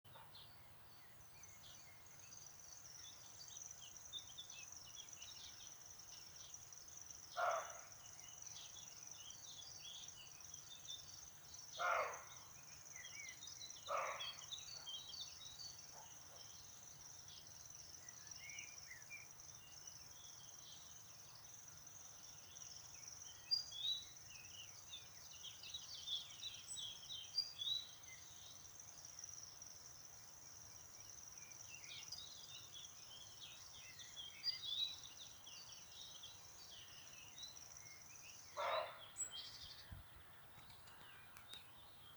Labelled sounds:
Common Grasshopper Warbler (Locustella naevia)
- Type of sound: song
- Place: Roccabruna, Italy
- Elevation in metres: 800
- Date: 2019-05-20 06:30